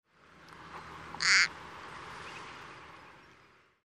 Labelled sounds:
Little Crow (Corvus bennetti)
- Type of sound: call
- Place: Monkey Mia, Shark Bay, Australia
- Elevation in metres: 20
- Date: 2012-05-14 09:09
- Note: Telinga Pro 7 Dat Mic, Sound Devices 702